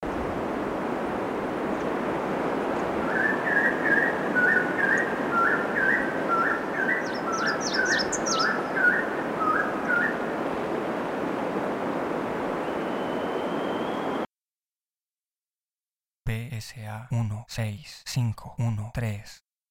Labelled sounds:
Chestnut Wood Quail (Odontophorus hyperythrus)
- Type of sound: song
- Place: Huila, San Agustín, Reserva Los Yalcones, Cerro de la virgen., Colombia
- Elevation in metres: 2500
- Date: 2005-08-11